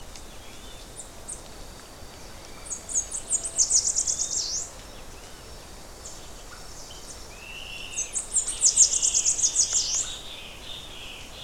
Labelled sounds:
Bananaquit (Coereba flaveola)
- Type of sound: song
- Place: Arraial do Cabo, Rio de Janeiro, Brazil
- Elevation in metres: 0
- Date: 2004-07-27 09:00
- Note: ID certainty 100%. (Archiv. tape 325 side A track 8 seq. A)